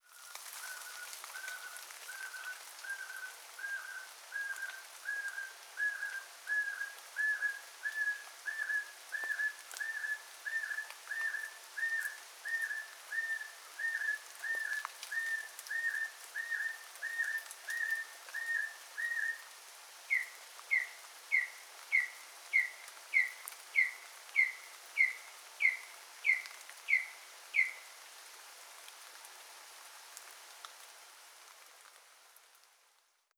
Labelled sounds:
Chestnut-headed Partridge (Arborophila cambodiana)
- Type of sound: song
- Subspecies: cambodiana
- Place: Bokor National Park, road up to top, Kampot Province, Cambodia
- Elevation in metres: 750
- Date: 2022-10-01 10:00
- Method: in the hand